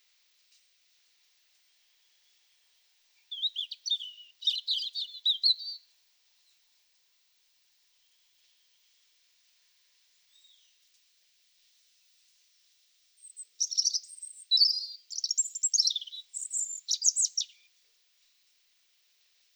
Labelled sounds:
European Robin (Erithacus rubecula)
- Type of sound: song